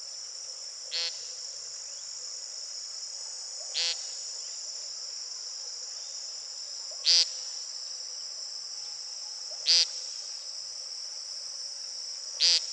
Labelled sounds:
American Woodcock (Scolopax minor)
- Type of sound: song